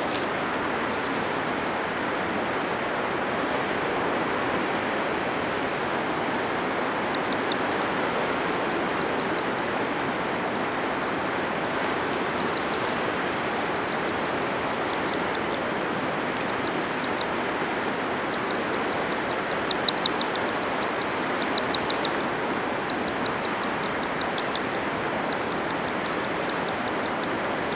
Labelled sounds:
Common Sandpiper (Actitis hypoleucos)